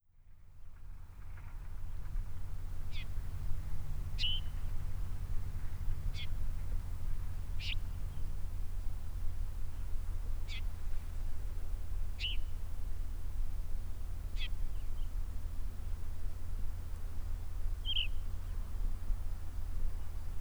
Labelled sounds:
Blackstart (Oenanthe melanura)
- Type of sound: call, song
- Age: adult
- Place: Tayyib al Ism, Haql, Tabuk Province, Saudi Arabia
- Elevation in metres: 280
- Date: 2023-04-10 06:30
- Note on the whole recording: Location selected is not where the recording was made but the general area is the same. Pair in quiet wadi, both perching in low vegetation and one calling frequently, each call accompanied by pulse from tail, then singing from 0:18. Same bird as featured in XC795475